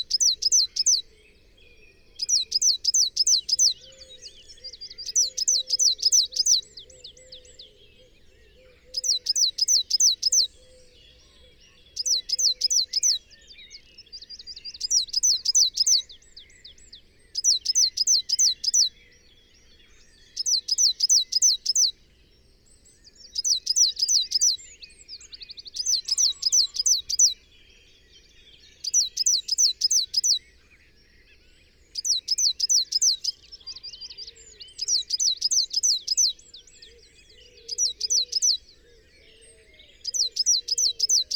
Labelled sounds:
Coal Tit (Periparus ater)
- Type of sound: song